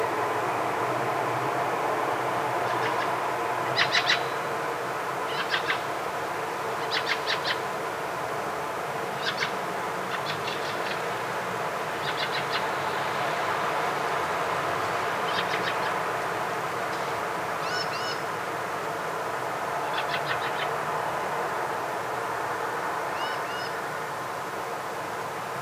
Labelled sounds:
Fieldfare (Turdus pilaris)
- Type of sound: types of calls
- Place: Montpellier, Hérault, Occitanie 40 nocturnal flight call, France
- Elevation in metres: 2
- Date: 2023-01-15 22:59